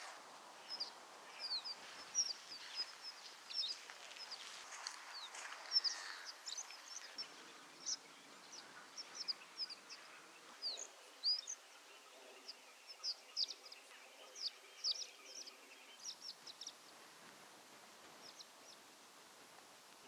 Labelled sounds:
Horned Lark (Eremophila alpestris)
- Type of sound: call, flight call
- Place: De Cocksdorp, Texel, North Holland, Netherlands
- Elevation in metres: 0
- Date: 2016-11-13 10:35